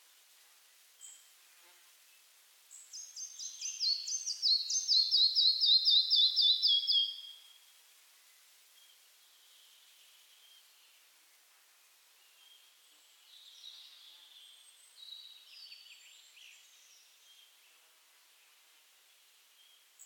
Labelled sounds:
Red-breasted Flycatcher (Ficedula parva)
- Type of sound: song
- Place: Stolowe Mts NP (near Radków), Kłodzko County, Lower Silesian Voivodeship, Poland
- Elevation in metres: 500
- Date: 2022-06-24 08:30
- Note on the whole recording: beech forest, such as XC744172